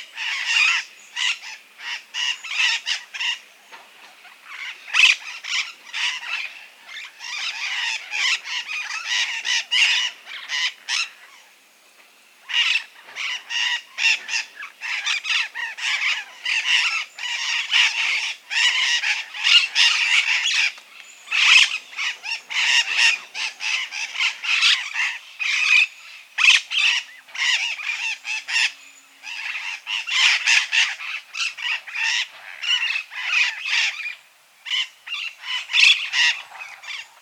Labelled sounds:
Slender-billed Parakeet (Enicognathus leptorhynchus)